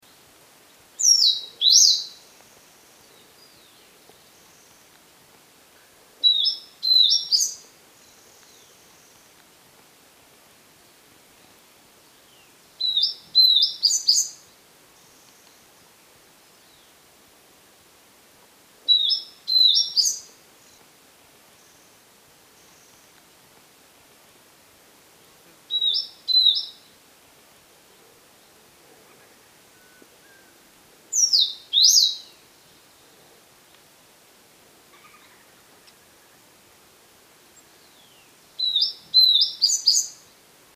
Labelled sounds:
Yellow-breasted Brushfinch (Atlapetes latinuchus)
- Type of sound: song
- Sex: male
- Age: adult
- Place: Mindo, Pichincha, Ecuador
- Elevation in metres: 2050
- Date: 2020-02-22 09:00